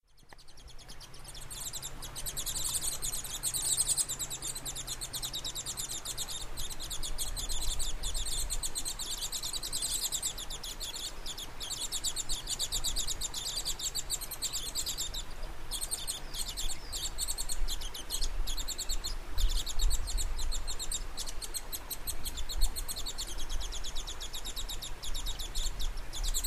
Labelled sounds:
African Silverbill (Euodice cantans)
- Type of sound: alarm call, call
- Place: Ayn Hamran, Dhofar, Oman
- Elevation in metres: 90
- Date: 2014-12-05 11:00
- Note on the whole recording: Five birds in group chasing and preening on edge of tree - very close